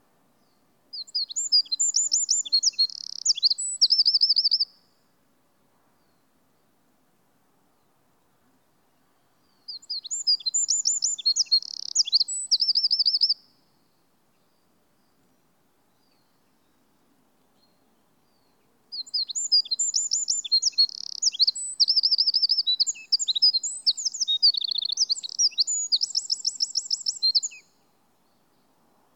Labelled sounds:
Eurasian Wren (Troglodytes troglodytes)
- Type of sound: song
- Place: Holmsjöarna, Borlänge, Sweden
- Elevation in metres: 110
- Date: 2014-07-17 05:04
- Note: Song from a stationary bird in the forest close to the lake. Not the same bird as the one in XC208827